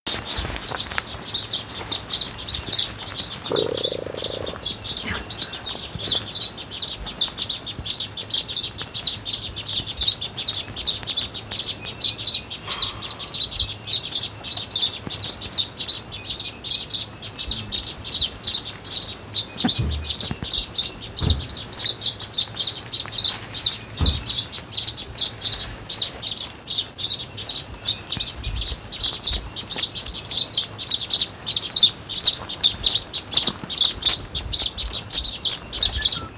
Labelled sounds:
Santa Marta Warbler (Myiothlypis basilica)
- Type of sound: song
- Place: Santa Marta, Magdalena, Colombia
- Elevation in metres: 2600
- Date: 2016-10-28 05:55